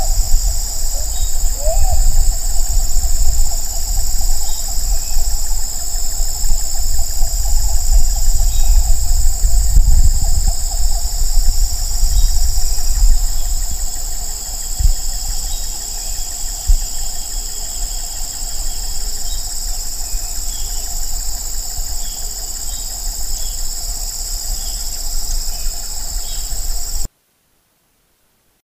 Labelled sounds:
Philippine Cuckoo-Dove (Macropygia tenuirostris)
- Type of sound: song